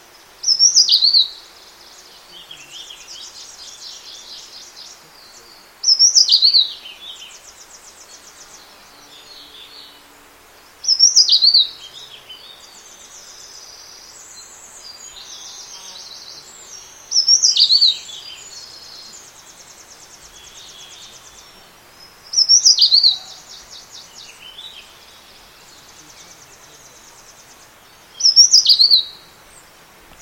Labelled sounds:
Chestnut-headed Tesia (Cettia castaneocoronata)
- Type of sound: song